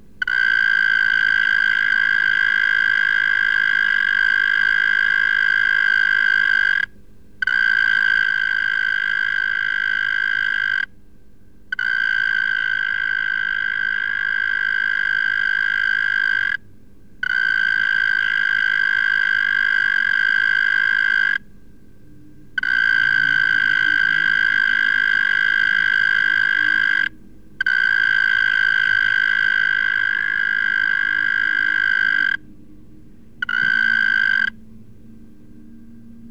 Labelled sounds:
European mole cricket (Gryllotalpa gryllotalpa)
- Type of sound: calling song
- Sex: male
- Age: adult
- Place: Burgenland, Illmitz am Neusiedler See, Austria
- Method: studio recording
- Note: Filename: 1664grgr.wav; tape no.: KW90; filter: not filtered; original on UHER 1 Spur 1: 000-